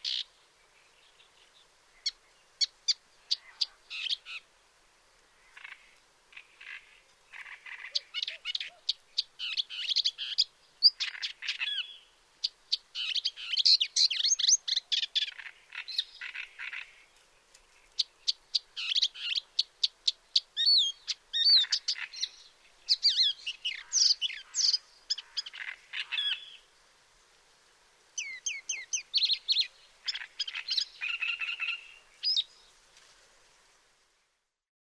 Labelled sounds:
Paddyfield Warbler (Acrocephalus agricola)
- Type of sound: song